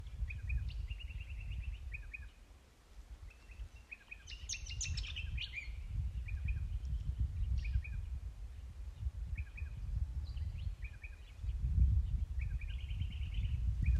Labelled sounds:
Striated Pardalote (Pardalotus striatus)
- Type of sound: call
- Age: adult
- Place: Mount Zeil, MacDonnell Region, Northern Territory, Australia
- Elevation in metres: 650
- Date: 2022-09-05 11:30
- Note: “Whit whit” type call from Striated Pardalote feeding in River Red Gum. Recorded on iPhone